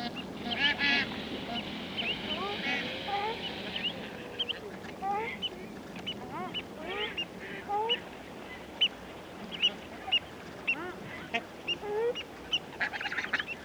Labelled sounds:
Spotted Redshank (Tringa erythropus)
- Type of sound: nocturnal flight call
- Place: Ögiy, Ulziit, Arkhangai, Mongolia
- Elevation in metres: 1300
- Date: 2022-09-09 06:00